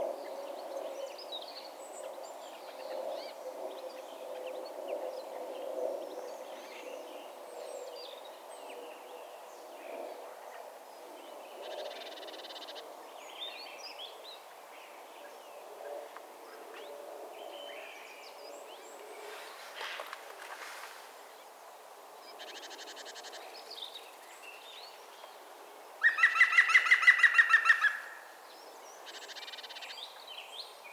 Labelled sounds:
European Green Woodpecker (Picus viridis)
- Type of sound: song